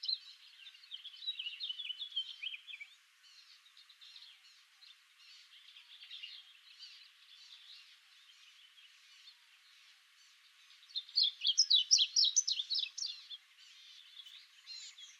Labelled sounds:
Varied Bunting (Passerina versicolor)
- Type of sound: song